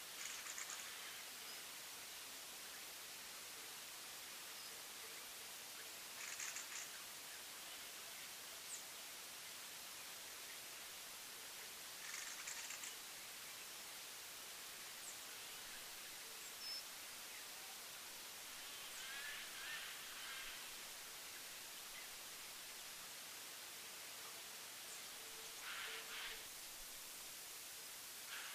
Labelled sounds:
Mistle Thrush (Turdus viscivorus)